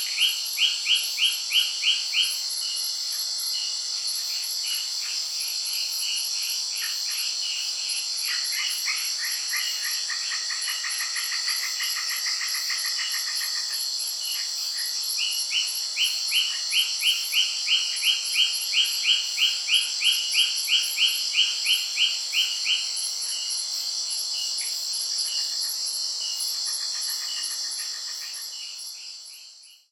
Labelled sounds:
Hylarana laterimaculata
- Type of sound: advertisement call